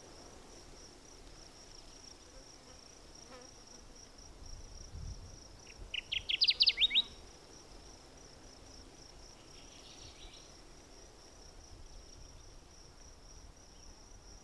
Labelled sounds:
Kirtland's Warbler (Setophaga kirtlandii)
- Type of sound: song